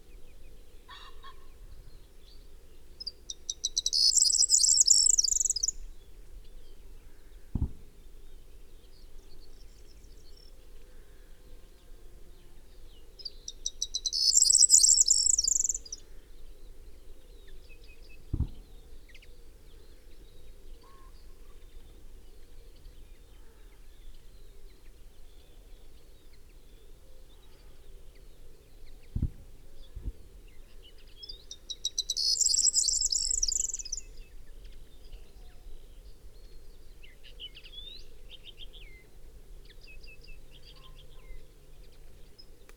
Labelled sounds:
Corn Bunting (Emberiza calandra)
- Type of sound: song